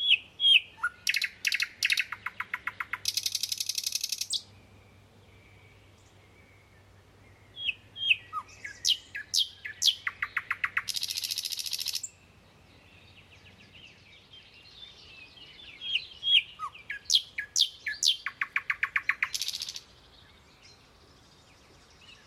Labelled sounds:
Thrush Nightingale (Luscinia luscinia)
- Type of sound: song